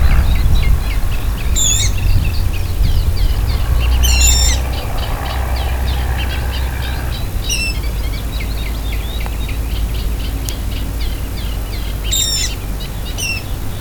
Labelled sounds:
Water Rail (Rallus aquaticus)